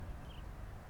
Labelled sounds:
Curlew Sandpiper (Calidris ferruginea)
- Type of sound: call, flight call
- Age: juvenile
- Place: Gmina Rydzyna (near Dąbcze), leszczyński, Wielkopolskie, Poland
- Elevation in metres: 90
- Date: 2020-08-14 19:20
- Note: Small water reservoir (ca. 40 ha) close to small city. Only one bird present. Recorder Zoom H1N